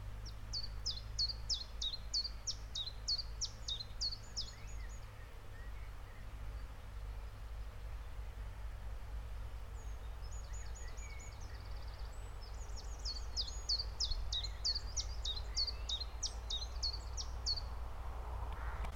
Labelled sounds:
Common Chiffchaff (Phylloscopus collybita)
- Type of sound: song
- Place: Great Britain (near Wrench Green), North Yorkshire, England, United Kingdom
- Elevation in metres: 50
- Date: 2021-04-10 08:30